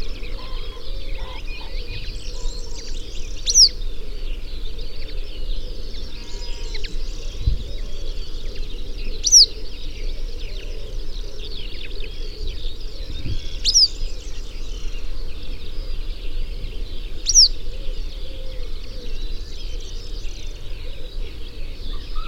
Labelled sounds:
Western Yellow Wagtail (Motacilla flava)
- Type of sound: call